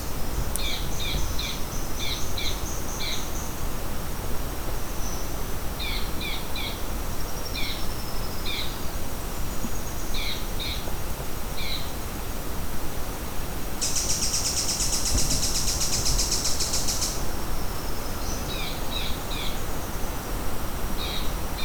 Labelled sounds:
Bertoni's Antbird (Drymophila rubricollis)
- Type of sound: call